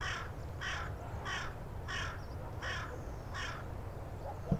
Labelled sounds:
Carrion Crow (Corvus corone)
- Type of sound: call
- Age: adult
- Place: Lagoa de Albufeira, Portugal
- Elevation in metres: 0
- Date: 2023-03-17 08:20